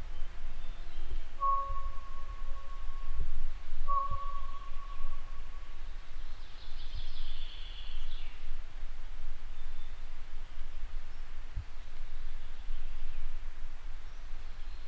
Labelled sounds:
Northern Raven (Corvus corax)
- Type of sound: call